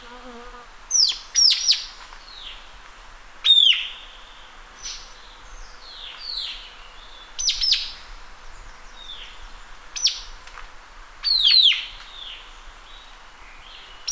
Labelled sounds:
White-capped Tanager (Sericossypha albocristata)
- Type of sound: call